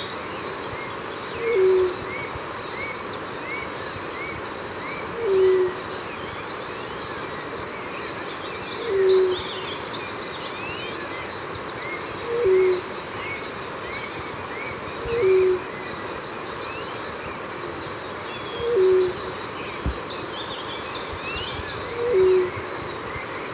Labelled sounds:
White-throated Quail-Dove (Zentrygon frenata)
- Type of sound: song